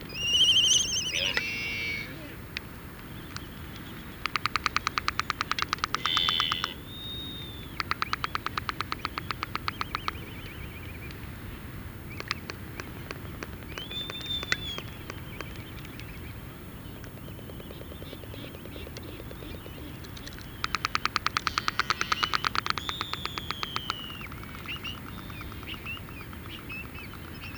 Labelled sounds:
Black-footed Albatross (Phoebastria nigripes)
- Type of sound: call